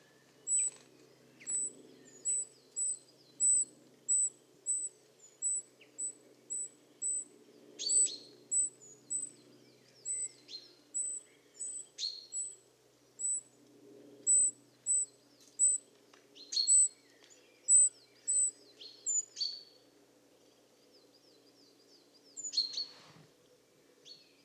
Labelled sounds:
Eurasian Treecreeper (Certhia familiaris)
- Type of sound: alarm call, call
- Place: Grande-Rivière Château, Jura, Bourgogne-Franche-Comté, France
- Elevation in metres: 1100
- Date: 2021-03-28 08:00